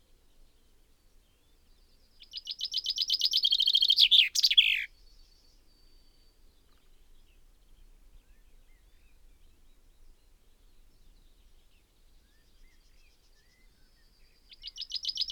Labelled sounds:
Common Chaffinch (Fringilla coelebs)
- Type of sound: song